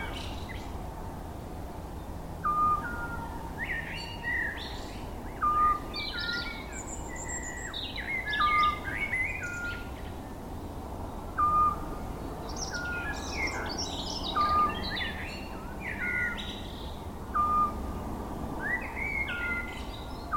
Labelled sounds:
Eurasian Scops Owl (Otus scops)
- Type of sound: song